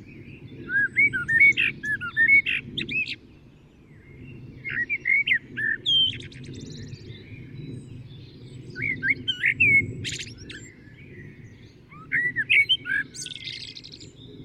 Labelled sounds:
Common Blackbird (Turdus merula)
- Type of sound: song